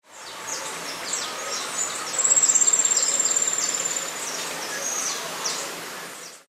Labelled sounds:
Greyish Piculet (Picumnus granadensis)
- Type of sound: call
- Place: Corredor Ecológico La Dulcera // Sector La Bombonera, Pereira, Risaralda, Colombia
- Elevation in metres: 1400
- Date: 2020-05-03 10:30